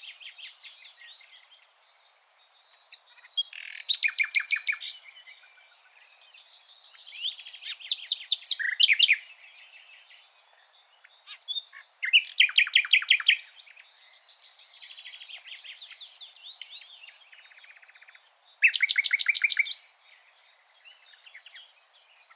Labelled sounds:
Common Nightingale (Luscinia megarhynchos)
- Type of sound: song